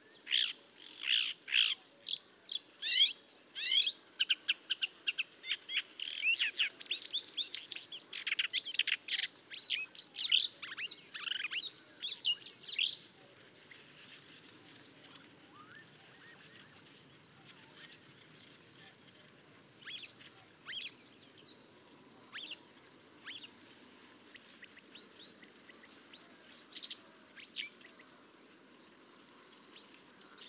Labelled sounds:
Paddyfield Warbler (Acrocephalus agricola)